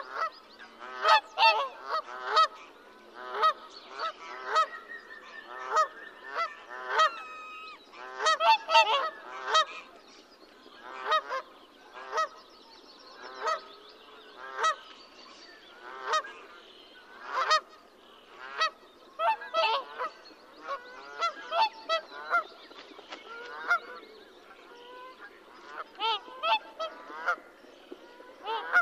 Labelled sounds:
Canada Goose (Branta canadensis)
- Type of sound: call